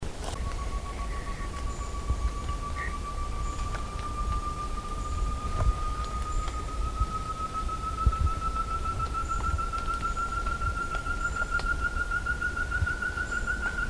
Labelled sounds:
Cryptic Antthrush (Chamaeza meruloides)
- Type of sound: song
- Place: Parque Nacional Itatiaia (Hotel Simon), Rio de Janeiro, Brazil
- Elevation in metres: 1080
- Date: 2004-02-20